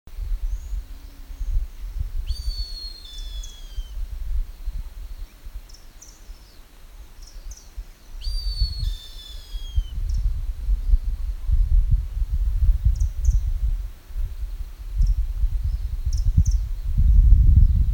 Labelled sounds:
Madagascar Harrier-Hawk (Polyboroides radiatus)
- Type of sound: call
- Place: Iakanga, Haute Matsiatra, Fianarantsoa Province, Madagascar
- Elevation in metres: 900
- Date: 2021-01-11 06:25